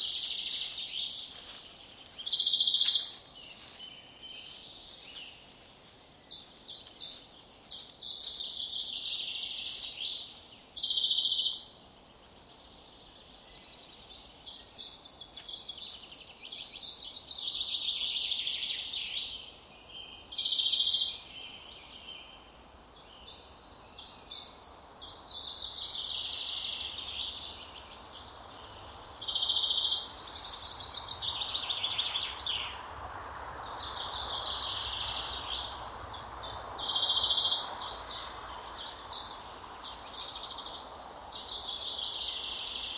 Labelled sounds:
Western Bonelli's Warbler (Phylloscopus bonelli)
- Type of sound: song